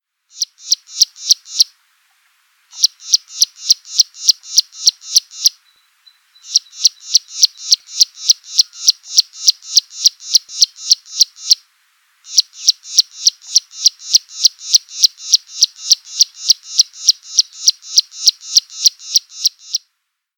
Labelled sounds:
Karoo Prinia (Prinia maculosa)
- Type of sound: call
- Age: adult
- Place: Umsobomvu Local Municipality, Bo-Karoo, Northern Cape, South Africa
- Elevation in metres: 1300
- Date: 2019-11-22 08:30
- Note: Calling from small wetland area in Karoo shrubland